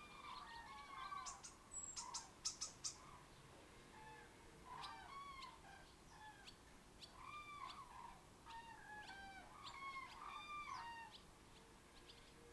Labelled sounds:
Common Crane (Grus grus)
- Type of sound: flight call